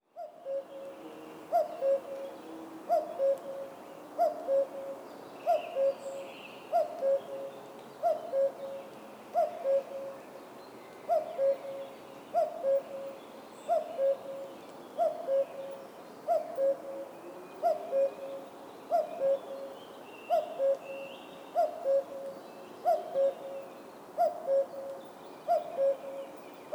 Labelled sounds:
Common Cuckoo (Cuculus canorus)
- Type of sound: song
- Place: Tychy, Tychy, śląskie, Poland
- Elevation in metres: 240
- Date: 2023-06-07 21:00